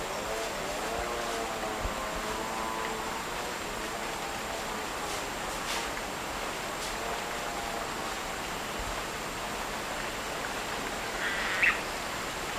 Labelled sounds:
White-crowned Manakin (Pseudopipra pipra)
- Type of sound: call